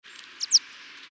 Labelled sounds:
Eurasian Crag Martin (Ptyonoprogne rupestris)
- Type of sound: call
- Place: Le Dévoluy, Hautes-Alpes, Provence-Alpes-Côte d'Azur, France
- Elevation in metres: 1000
- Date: 2011-05-17